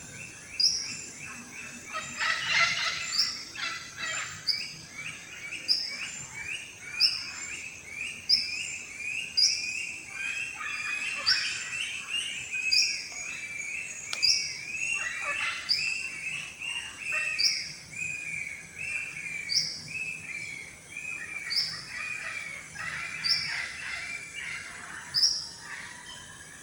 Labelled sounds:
Black-breasted Puffbird (Notharchus pectoralis)
- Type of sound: song
- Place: Pipeline Road, Soberania National Park, Panama
- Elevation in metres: 70
- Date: 2020-07-16 07:18